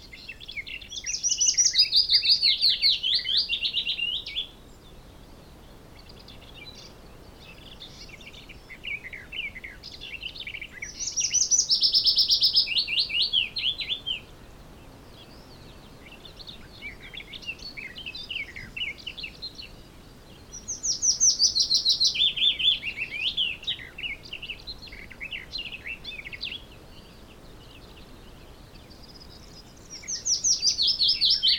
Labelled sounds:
Willow Warbler (Phylloscopus trochilus)
- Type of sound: song